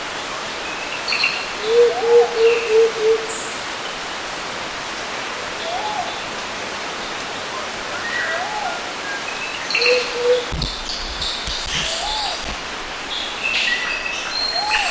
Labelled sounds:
Bay Coucal (Centropus celebensis)
- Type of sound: song
- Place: Tambun, West Dumoga, North Sulawesi, Indonesia
- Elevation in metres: 160
- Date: 2014-09-15 08:30